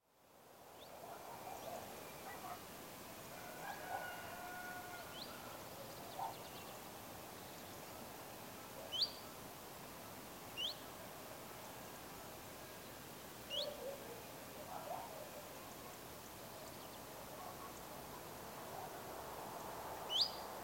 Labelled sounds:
Common Chiffchaff (Phylloscopus collybita)
- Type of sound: call
- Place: Alvega e Concavada (near Concavada), Abrantes, Santarém, Portugal
- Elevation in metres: 80
- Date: 2021-02-10 16:00